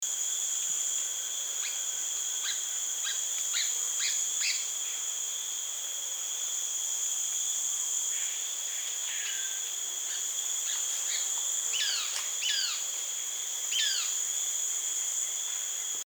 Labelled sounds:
Ochre-bellied Flycatcher (Mionectes oleagineus)
- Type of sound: call, song
- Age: adult
- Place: Mucajaí, Roraima, Brazil
- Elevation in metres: 280
- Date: 2022-01-13 15:27